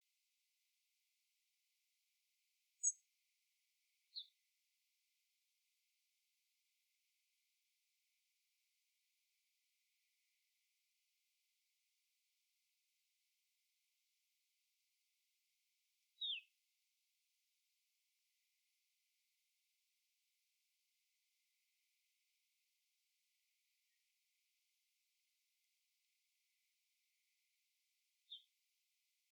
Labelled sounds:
Lapland Longspur (Calcarius lapponicus)
- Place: Avrillé, Maine-et-Loire, Pays de la Loire, France
- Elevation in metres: 30
- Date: 2020-10-18 05:30